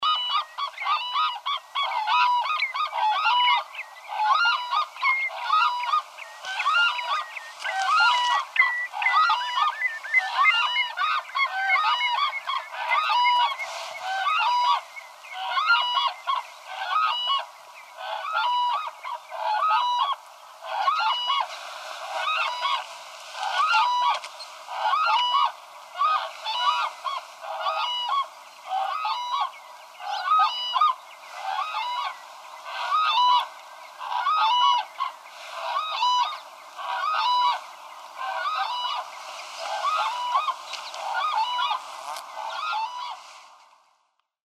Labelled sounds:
Black-necked Crane (Grus nigricollis)
- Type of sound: call
- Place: Longbao marsh, Yushu, Qinghai, China
- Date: 2019-07-15 12:00